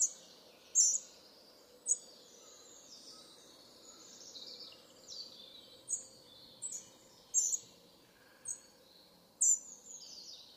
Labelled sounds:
Spotted Flycatcher (Muscicapa striata)
- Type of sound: song